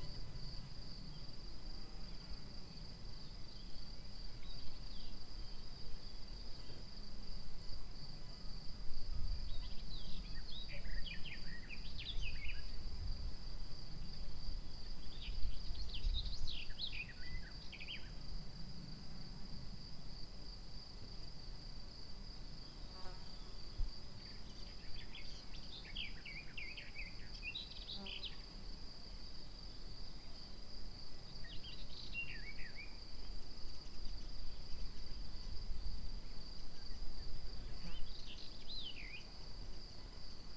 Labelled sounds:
Garden Warbler (Sylvia borin)
- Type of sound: song